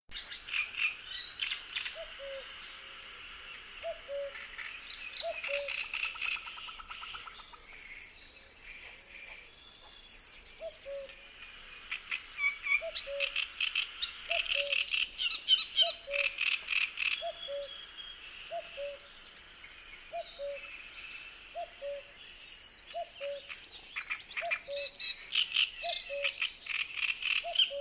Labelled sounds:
Common Cuckoo (Cuculus canorus)
- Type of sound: call, single gowk, series gowk, guo, excitement call, bubbling call
- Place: Apaj, Gyál District, Pest County, Hungary
- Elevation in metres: 90
- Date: 2019-05-11 09:36